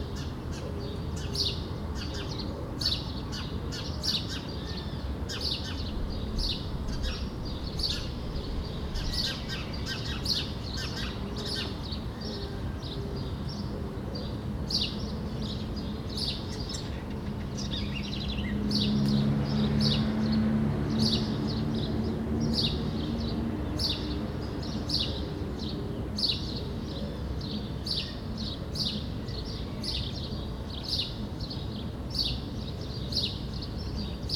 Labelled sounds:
House Sparrow (Passer domesticus)